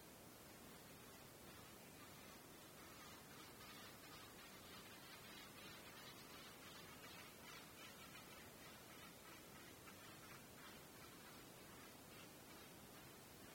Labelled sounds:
Egyptian Goose (Alopochen aegyptiaca)
- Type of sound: song
- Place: Enashipai, Karagita, Nakuru County, Kenya
- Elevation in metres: 1900
- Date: 2015-10-13 16:30